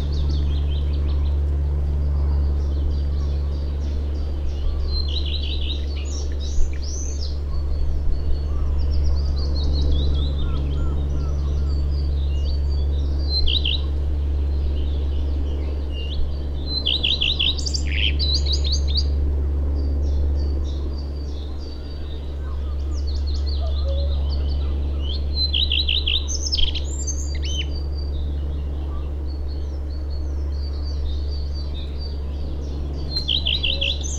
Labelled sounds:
Common Redstart (Phoenicurus phoenicurus)
- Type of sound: song